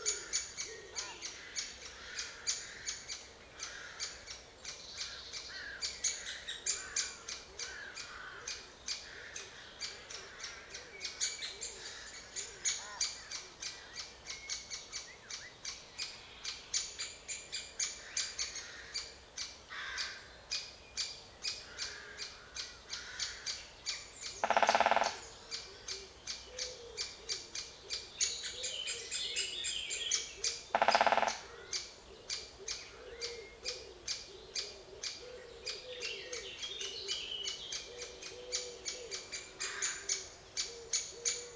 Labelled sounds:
Great Spotted Woodpecker (Dendrocopos major)